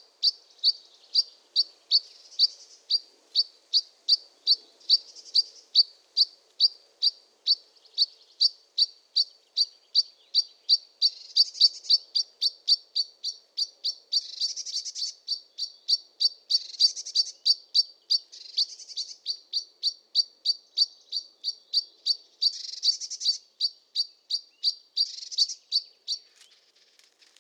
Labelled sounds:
European Pied Flycatcher (Ficedula hypoleuca)